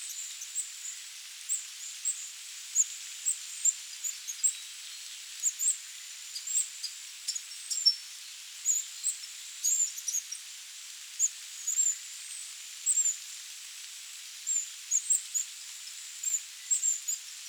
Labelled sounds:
Red-browed Finch (Neochmia temporalis)
- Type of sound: call